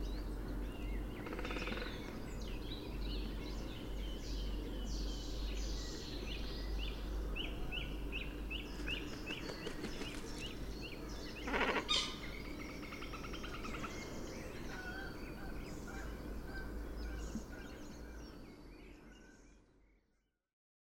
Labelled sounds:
Great Cormorant (Phalacrocorax carbo)
- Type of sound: call